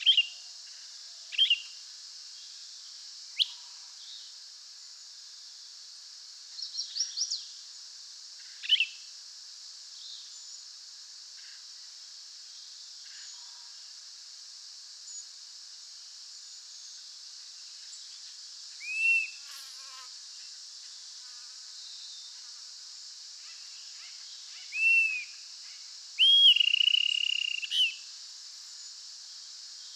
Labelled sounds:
Dusky-capped Flycatcher (Myiarchus tuberculifer)
- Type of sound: call